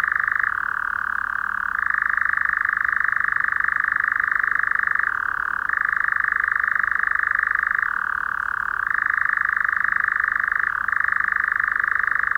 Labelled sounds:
European Nightjar (Caprimulgus europaeus)